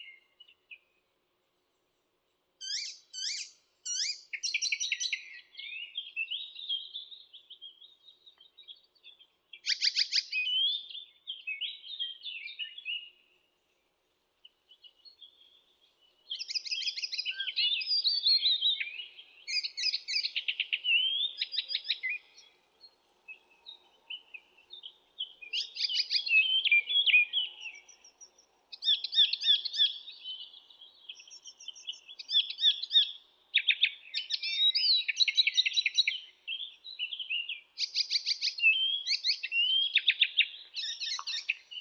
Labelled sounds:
Icterine Warbler (Hippolais icterina)
- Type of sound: song